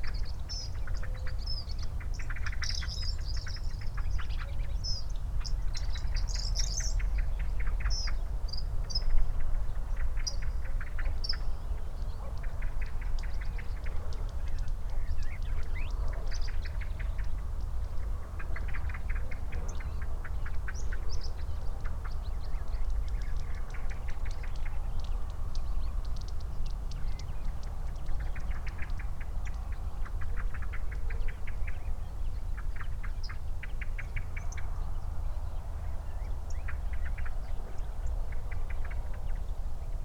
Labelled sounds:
Common Blackbird (Turdus merula)